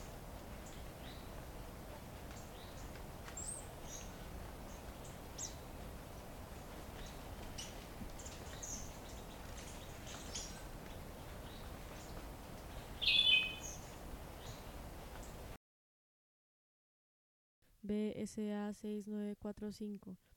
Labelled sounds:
Andean Solitaire (Myadestes ralloides)